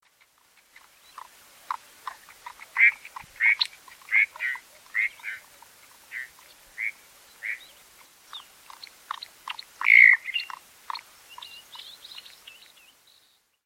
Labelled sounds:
Chinspot Batis (Batis molitor)
- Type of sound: flight call
- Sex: female, male
- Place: Fish River war graves, Bathurst district, Eastern Cape, South Africa
- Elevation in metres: 150
- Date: 2022-06-04 08:50
- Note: Two short sequences of a pair fripping with the wings and flying overhead